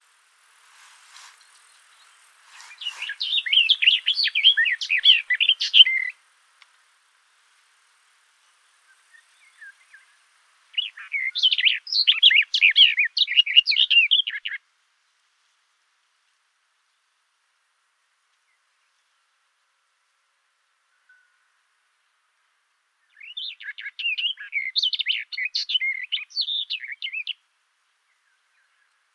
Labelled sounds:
Barred Warbler (Curruca nisoria)
- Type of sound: call, song
- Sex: male
- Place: Comuna Niculițel, Județul Tulcea, Romania
- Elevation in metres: 60
- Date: 2014-06-24 06:30